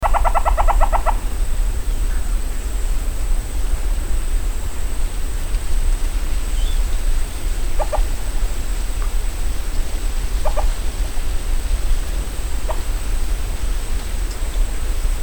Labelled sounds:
Crested Coua (Coua cristata)
- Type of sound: call
- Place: Northeast Montagne des Français, Madagascar
- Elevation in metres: 140
- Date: 2021-06-21 07:30
- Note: repeated clucking calls